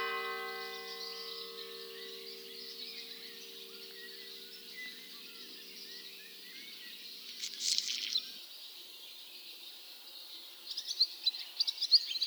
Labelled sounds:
Black Redstart (Phoenicurus ochruros)
- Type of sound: song